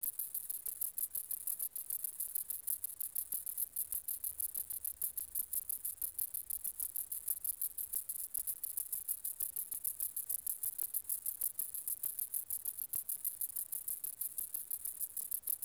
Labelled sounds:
Stripe-winged Grasshopper (Stenobothrus lineatus)
- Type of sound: courtship song
- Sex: male
- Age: adult
- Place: Terletse Heide, Netherlands
- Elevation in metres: 80
- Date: 1993-08-30
- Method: studio recording
- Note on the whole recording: m+v, begin balts, een poot zwak bewegend, 22,8°C, setting:3